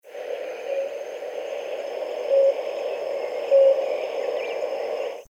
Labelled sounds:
Blue Ground Dove (Claravis pretiosa)
- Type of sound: song
- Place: Sudameris, San Rafael, Itapua, Paraguay
- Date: 2001-11-13